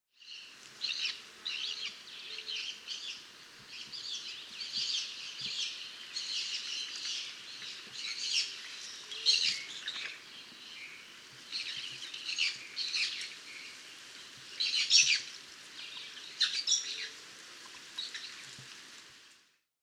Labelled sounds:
Green-cheeked Parakeet (Pyrrhura molinae)
- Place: Calilegua NP, Jujuy, Argentina
- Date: 2013-10-21 09:00